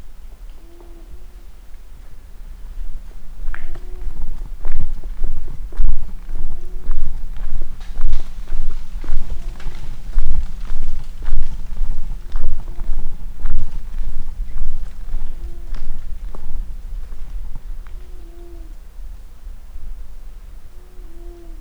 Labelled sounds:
Grey-headed Dove (Leptotila plumbeiceps)
- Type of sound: song